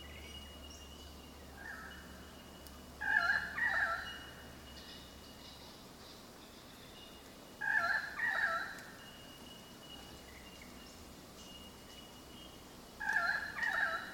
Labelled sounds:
Pied Currawong (Strepera graculina)
- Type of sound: call